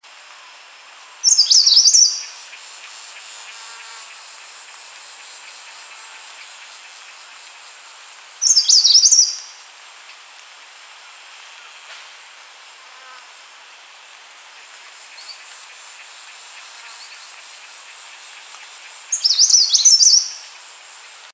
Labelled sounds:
Kloss's Leaf Warbler (Phylloscopus ogilviegranti)
- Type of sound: song
- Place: Bach Ma, Vietnam
- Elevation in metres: 1100
- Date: 2009-03-04